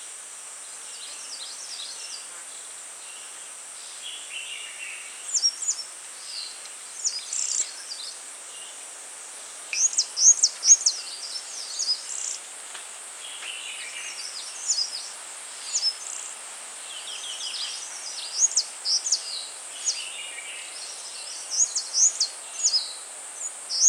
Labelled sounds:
Fire-capped Tit (Cephalopyrus flammiceps)